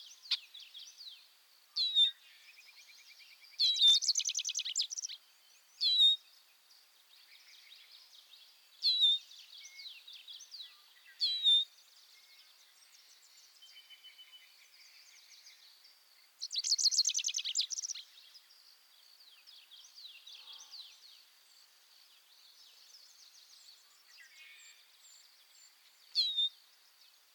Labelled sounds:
Rufous-crowned Sparrow (Aimophila ruficeps)
- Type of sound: song